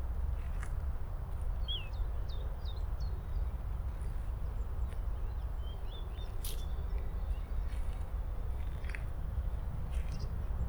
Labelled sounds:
Little Ringed Plover (Charadrius dubius)